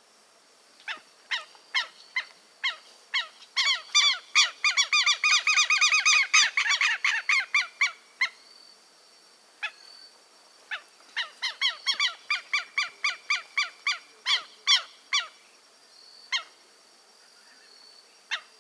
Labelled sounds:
Southern Lapwing (Vanellus chilensis)
- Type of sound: call